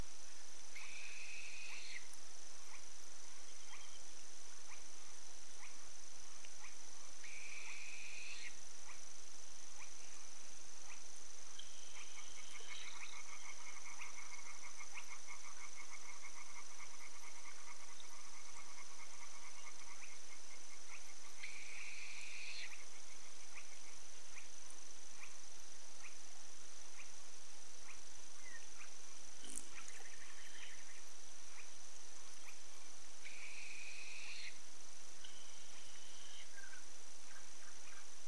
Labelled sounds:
Short-eared Owl (Asio flammeus)
- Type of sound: begging call
- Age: juvenile
- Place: Lawki Swamp, Biebrza NP, Gm. Trzcianne, moniecki, podlaskie, Poland
- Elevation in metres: 100
- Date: 2020-06-16 00:00
- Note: swamp, automatic record